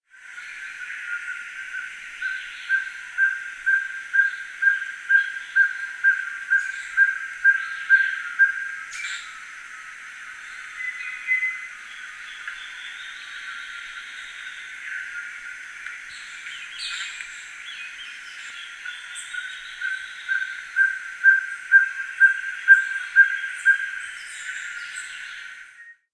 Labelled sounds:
Amazonian Trogon (Trogon ramonianus)
- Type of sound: song
- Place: Pantiacolla Lodge, Madre de Dios, Peru
- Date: 2009-07-29 07:30
- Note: ID certainty 100%. (Archiv. tape 546 side A track 66 seq. C)